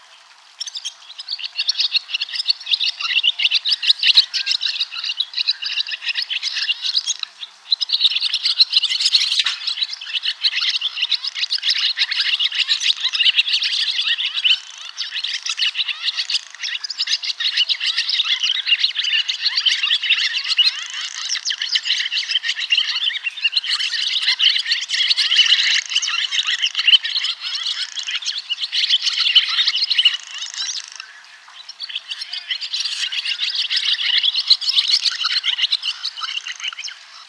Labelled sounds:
Barn Swallow (Hirundo rustica)
- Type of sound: call, song
- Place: Tisnes farm, Tromsø, Troms og Finnmark, Norway
- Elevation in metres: 10
- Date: 2021-09-11 15:00